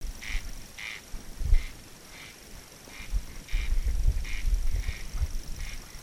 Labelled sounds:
Corn Crake (Crex crex)
- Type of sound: song
- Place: Municipality of Surdulica (near Vlasina Rid), Pčinjski Okrug, Serbia
- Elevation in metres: 1200
- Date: 2016-06-19 10:00
- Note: The sound was only amplified. Wet meadow on lake edge with scattered willow bushes